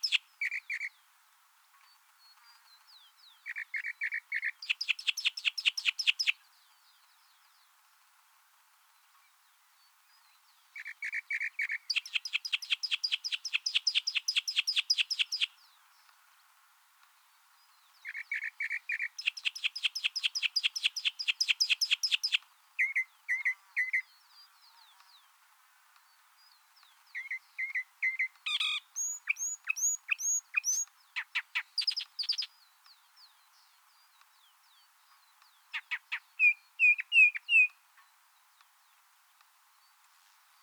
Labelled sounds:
Patagonian Mockingbird (Mimus patagonicus)
- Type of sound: song